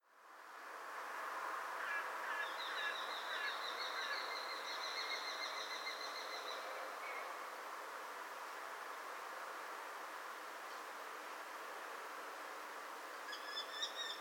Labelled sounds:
Eurasian Hobby (Falco subbuteo)
- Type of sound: call, song
- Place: Bredsand, Sundsvall, Västernorrlands län, Sweden
- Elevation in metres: 60
- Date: 2021-08-01 03:30
- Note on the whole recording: passive nocmig recording